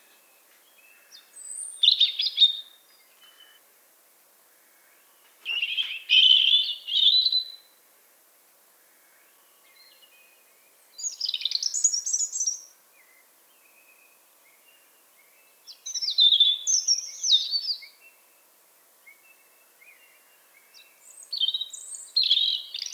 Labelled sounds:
European Robin (Erithacus rubecula)
- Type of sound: song
- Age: adult
- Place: Kirchstr. 23, Hagenheim/Hofstetten, near Landsberg, Oberbayern, Bayern, Germany
- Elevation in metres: 650
- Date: 2021-03-21 06:04
- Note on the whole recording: after a cold night - 4°C, no wind, air very dry. Nothing to hear besides the Robin except a Song Thrush farer away and a Crow , even Blackbirds don't sing. Best circumstances for top recording